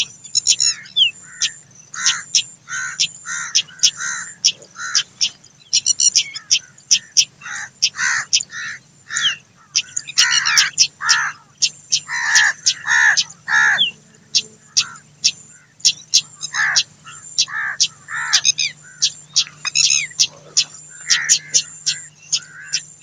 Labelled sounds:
Pied Bush Chat (Saxicola caprata)
- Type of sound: alarm call
- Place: Bani Gala, Islamabad, Islamabad Capital Territory, Pakistan
- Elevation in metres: 550
- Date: 2013-07-17 07:00